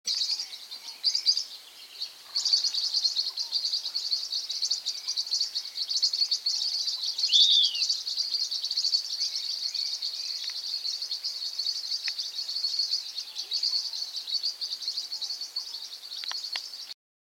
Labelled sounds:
Cobalt-rumped Parrotlet (Forpus xanthopterygius)
- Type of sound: song
- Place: Belo Oriente, Minas Gerais, Brazil
- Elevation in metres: 260
- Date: 2013-11-18 12:00